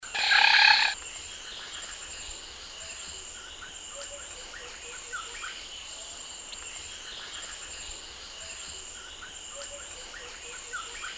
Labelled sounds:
Grey-headed Broadbill (Smithornis sharpei)
- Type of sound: song
- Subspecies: zenkeri
- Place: Mankon Sacred Forest, Mankon, Cameroon
- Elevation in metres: 1300
- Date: 2012-04-03
- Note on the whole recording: Doing song flight from deep cover, eventually seen through a small gap. Cut out some of the background songs of other birds so gaps a bit shortened